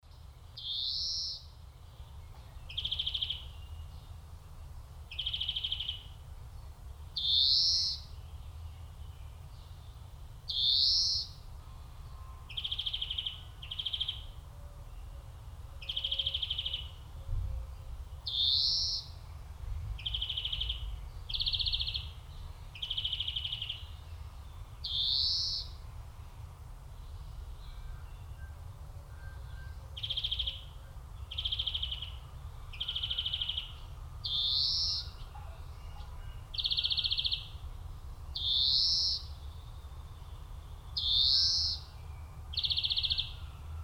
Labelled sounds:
European Greenfinch (Chloris chloris)
- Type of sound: song
- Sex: male
- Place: Córdoba, Córdoba, Andalucía, Spain
- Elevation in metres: 110
- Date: 2018-04-01